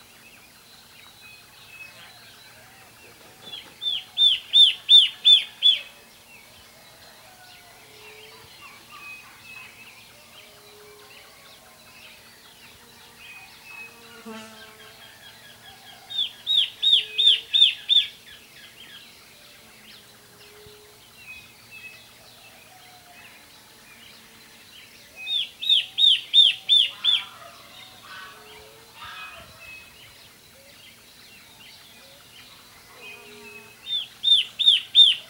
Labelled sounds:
Slender Antbird (Rhopornis ardesiacus)